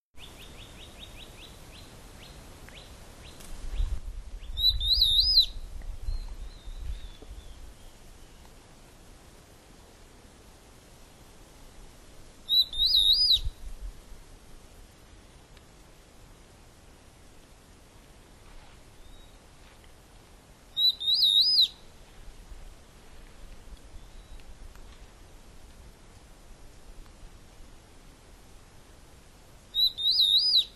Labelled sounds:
Stripe-backed Antbird (Myrmorchilus strigilatus)
- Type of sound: song
- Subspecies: strigilatus
- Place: Baraúna, Rio Grande do Norte, Brazil
- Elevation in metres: 150
- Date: 2017-10-02 08:56